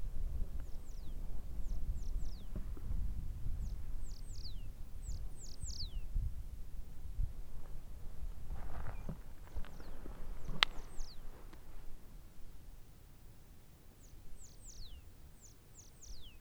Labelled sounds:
Band-tailed Sierra Finch (Porphyrospiza alaudina)
- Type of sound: Song